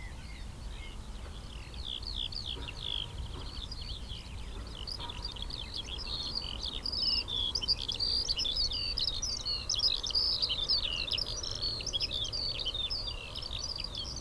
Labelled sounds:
Eurasian Skylark (Alauda arvensis)
- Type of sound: song